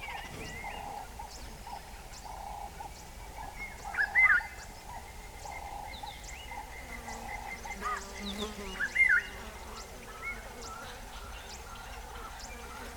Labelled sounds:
Collared Palm Thrush (Cichladusa arquata)
- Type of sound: song